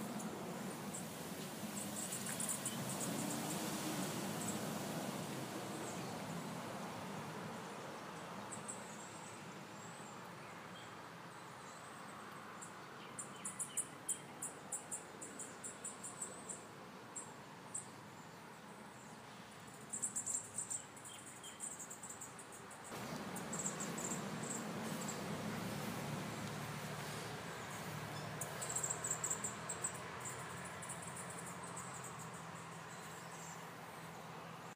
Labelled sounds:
Chipping Sparrow (Spizella passerina)